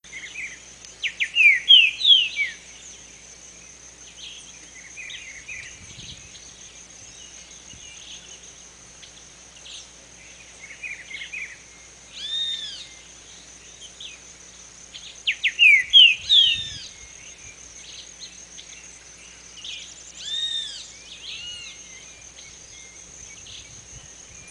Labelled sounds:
Green-winged Saltator (Saltator similis)
- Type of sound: song
- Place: Vidal Ramos, Santa Catarina, Brazil
- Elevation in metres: 360
- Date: 2011-10-11 10:03